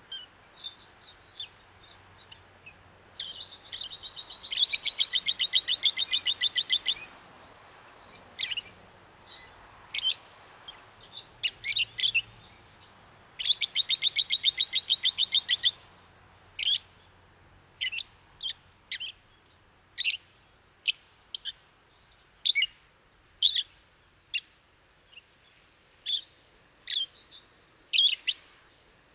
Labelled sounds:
Rosy-faced Lovebird (Agapornis roseicollis)
- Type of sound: call